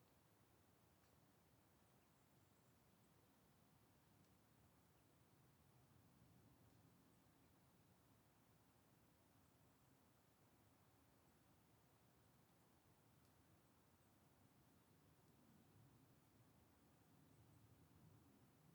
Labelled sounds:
Coal Tit (Periparus ater)
- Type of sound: song